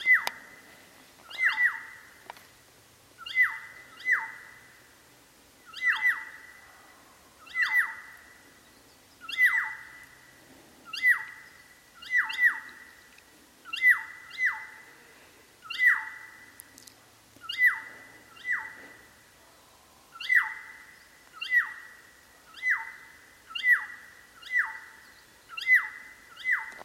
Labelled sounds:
Black-headed Oriole (Oriolus larvatus)
- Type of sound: alarm call
- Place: Amahlathi Local Municipality, Amatole, Eastern Cape, South Africa
- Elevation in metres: 900
- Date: 2015-05-31 08:00
- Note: Song produced by a pair of Orioles after an attack of African Goshawk on a Fork-tailed Drongo